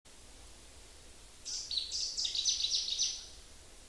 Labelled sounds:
Cetti's Warbler (Cettia cetti)
- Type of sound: alarm call
- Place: arroyo algarbe, hinojos, huelva, andalucía, Spain
- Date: 2016-09-20